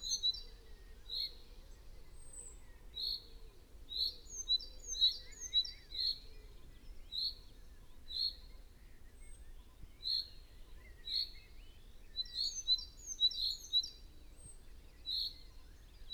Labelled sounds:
Great Tit (Parus major)
- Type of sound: song